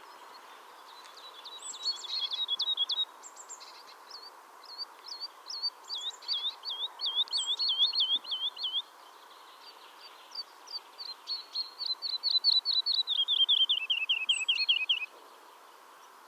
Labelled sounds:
Woodlark (Lullula arborea)
- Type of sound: song